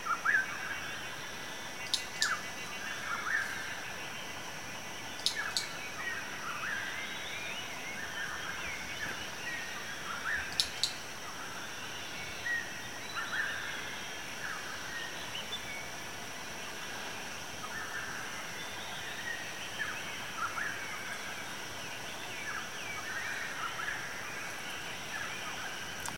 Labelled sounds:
Grey-sided Scimitar Babbler (Erythrogenys swinhoei)
- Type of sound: song